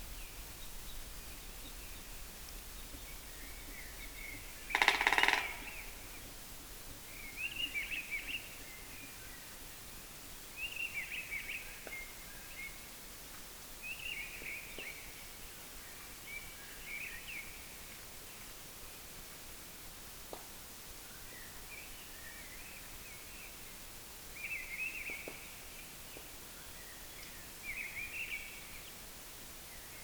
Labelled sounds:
Great Spotted Woodpecker (Dendrocopos major)
- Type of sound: drumming